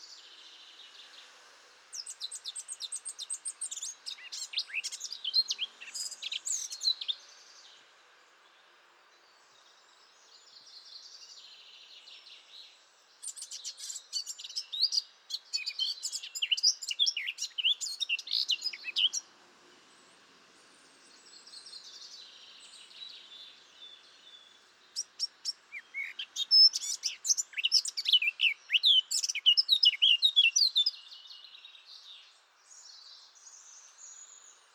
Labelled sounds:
Eurasian Blackcap (Sylvia atricapilla)
- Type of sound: song